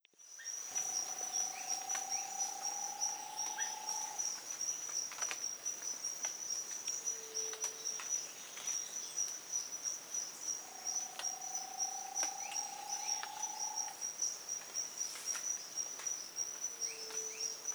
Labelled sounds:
Bahia Tapaculo (Eleoscytalopus psychopompus)
- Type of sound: song
- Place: Michelin forest reserve, Ituberá, BA, Brazil
- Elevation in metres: 140
- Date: 2011-04-01 07:00
- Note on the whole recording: Secondary forest with humid undergrowth by the small forest stream. The bird responded after the brief playback